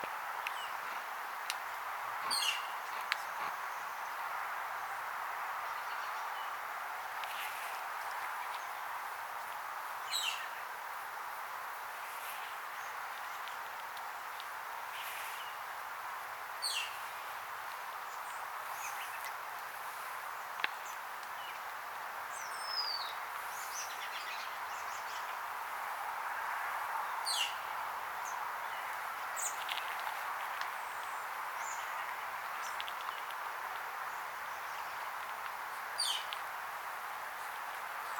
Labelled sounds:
Northern Flicker (Colaptes auratus)
- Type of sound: call
- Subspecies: cafer
- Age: adult
- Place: Vancouver Island (near Victoria), Capital, British Columbia, Canada
- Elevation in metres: 20
- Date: 2021-09-27 17:00